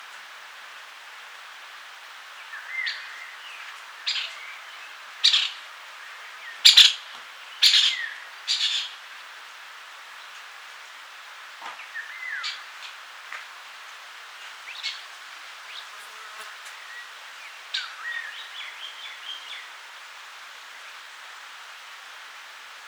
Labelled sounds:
White-winged Woodpecker (Dendrocopos leucopterus)
- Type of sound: call
- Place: Bayzhansay, Baydibek District, South Kazakhstan Province, Kazakhstan
- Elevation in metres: 850
- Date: 2022-06-06 13:00